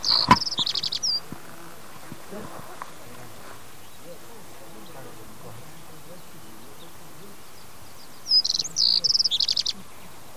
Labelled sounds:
Radde's Accentor (Prunella ocularis)
- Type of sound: song
- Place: Aragatsotn, Armenia
- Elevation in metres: 2400
- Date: 2014-05-24 10:30